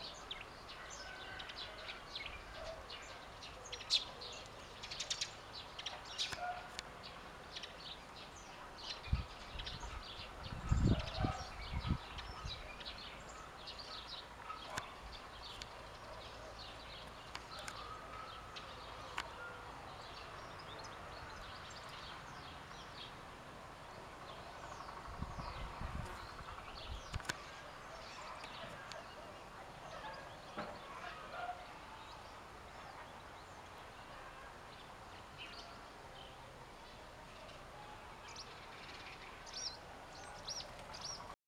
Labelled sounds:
Eurasian Tree Sparrow (Passer montanus)